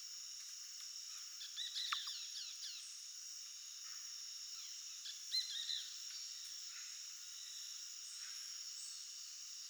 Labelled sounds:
Dusky-chested Flycatcher (Myiozetetes luteiventris)
- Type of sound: call, song
- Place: Saül, French Guiana
- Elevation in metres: 220
- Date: 2023-05-27